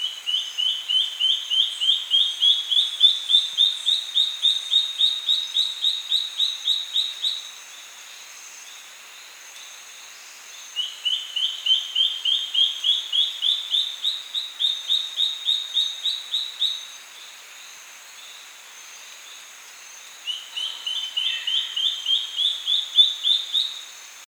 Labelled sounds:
Wing-banded Antbird (Myrmornis torquata)
- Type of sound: song
- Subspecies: stictoptera
- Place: Cerro Pirre (middle), Panama
- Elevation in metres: 600
- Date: 2016-12-13